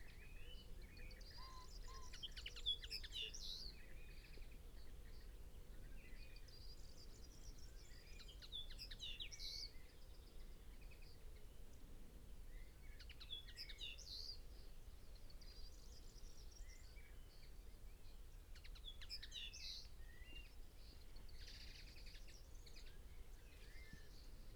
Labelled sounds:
Common Linnet (Linaria cannabina)
- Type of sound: flight call, song
- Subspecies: cannabina
- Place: Ryedale District (near West Lutton), North Yorkshire, England, United Kingdom
- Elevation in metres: 90
- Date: 2022-03-27 07:44